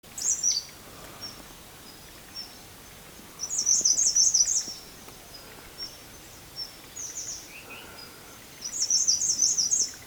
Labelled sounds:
Davison's Leaf Warbler (Phylloscopus intensior)
- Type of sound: song
- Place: Tatkon, Yamethin, Naypyidaw Union Territory, Myanmar
- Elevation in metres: 440
- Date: 2015-10-28 08:00